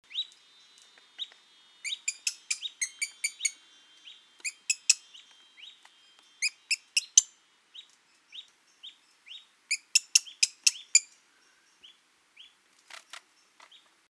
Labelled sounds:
Brown-breasted Bamboo Tyrant (Hemitriccus obsoletus)
- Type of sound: song
- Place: Road to Pedra do Baú, Campos do Jordão, SP, Brazil
- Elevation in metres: 1700
- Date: 2002-04-02 11:32